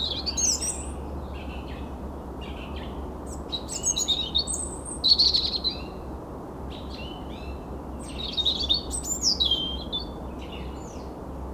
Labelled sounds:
European Robin (Erithacus rubecula)
- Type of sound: song